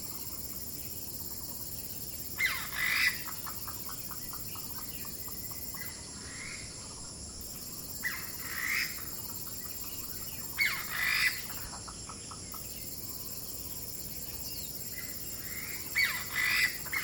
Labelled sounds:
Taiwan Bamboo Partridge (Bambusicola sonorivox)
- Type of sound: call